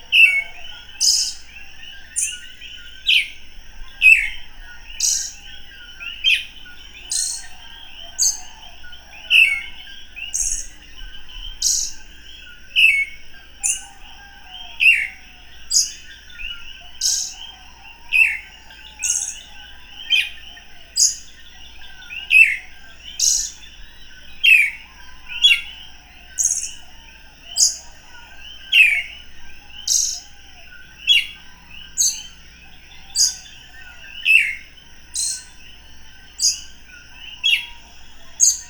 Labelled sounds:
Red-legged Thrush (Turdus plumbeus)
- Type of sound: song